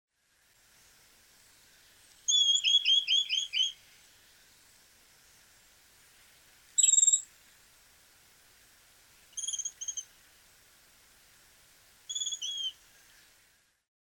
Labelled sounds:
Chestnut-crowned Becard (Pachyramphus castaneus)
- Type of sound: call, song
- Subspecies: castaneus
- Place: Parque Nacional Itatiaia (Hotel Simon), Rio de Janeiro, Brazil
- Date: 2004-02-22